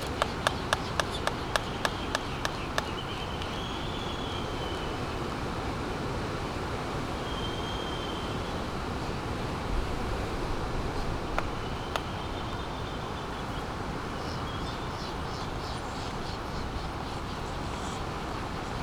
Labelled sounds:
Laysan Albatross (Phoebastria immutabilis)
- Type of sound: display